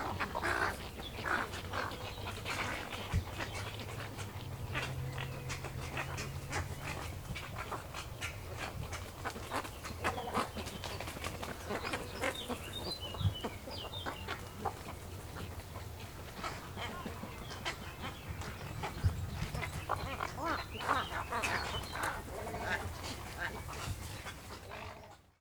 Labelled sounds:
Western Cattle Egret (Bubulcus ibis)